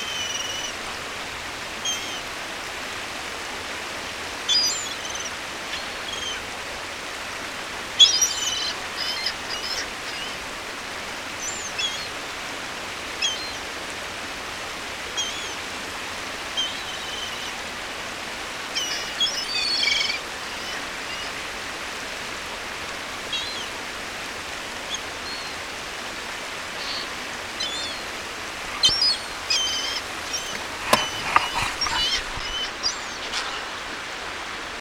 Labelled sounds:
Ring-billed Gull (Larus delawarensis)
- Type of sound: call